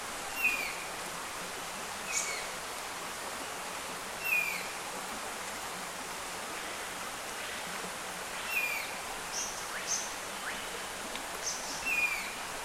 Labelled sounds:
Silver-breasted Broadbill (Serilophus lunatus)
- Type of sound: call
- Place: Kaeng Krachan National Park, Ban Krang, KM 15-18, Phetchaburi, Thailand
- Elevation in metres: 320
- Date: 2013-12-11 12:00